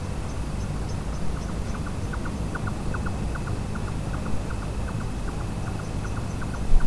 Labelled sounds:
Red-necked Nightjar (Caprimulgus ruficollis)
- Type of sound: song
- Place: Vega Baja del Segura (near Orihuela), Alicante, Comunidad Valenciana, Spain
- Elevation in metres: 60
- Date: 2019-05-18 22:00